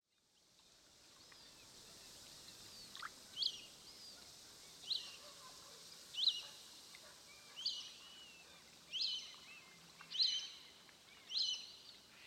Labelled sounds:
Caspian Tern (Hydroprogne caspia)
- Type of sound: begging call, call, flight call
- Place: Hällögern; Västerbotten, Sweden
- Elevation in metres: 0
- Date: 2022-07-18 22:00